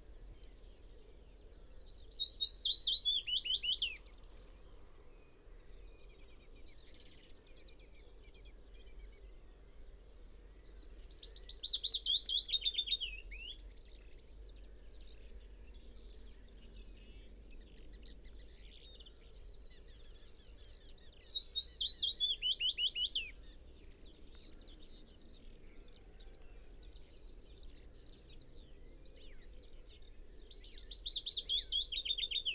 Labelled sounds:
Willow Warbler (Phylloscopus trochilus)
- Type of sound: song